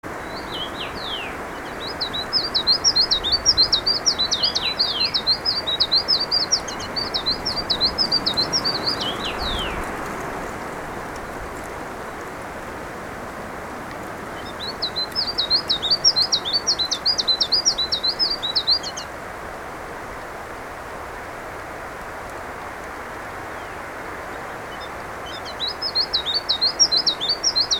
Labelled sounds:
Common Chiffchaff (Phylloscopus collybita)
- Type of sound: song
- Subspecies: tristis
- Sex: male
- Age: adult
- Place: Khonuu, Momskiy Natsional'nyy Ulus, Sakha Republic, Russian Federation
- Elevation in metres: 200
- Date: 2021-06-05 08:00